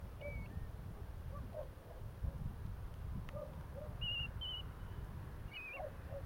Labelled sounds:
European Golden Plover (Pluvialis apricaria)
- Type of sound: call, nocturnal flight call
- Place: Gmina Pakosław (near Konary), Rawicz County, Greater Poland Voivodeship, Poland
- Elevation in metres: 100
- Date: 2023-03-17 19:30
- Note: Recording from farmland at night